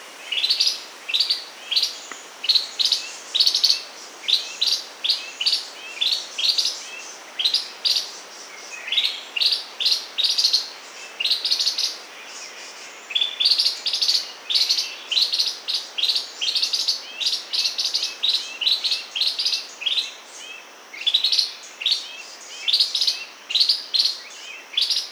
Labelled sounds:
Brown-cheeked Fulvetta (Alcippe poioicephala)
- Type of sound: call
- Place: Mae Tho, Mueang Tak District, Tak, Thailand
- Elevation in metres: 950
- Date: 2014-03-08 09:00
- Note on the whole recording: One in bamboo, along steep trail to Ton Krabak Yai, through tall primary forest with bamboo. Same bird as XC666044